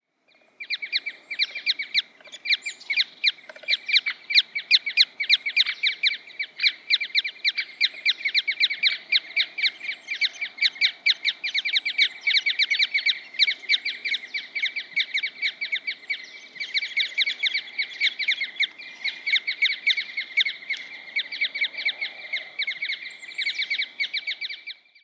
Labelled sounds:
Red Crossbill (Loxia curvirostra)
- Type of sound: excitement call
- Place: Bäcksjön, Umeå, Västerbottens län, Sweden
- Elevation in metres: 70
- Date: 2024-03-08 08:00
- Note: SNR 49dB (ISO/ITU). Call type N4/C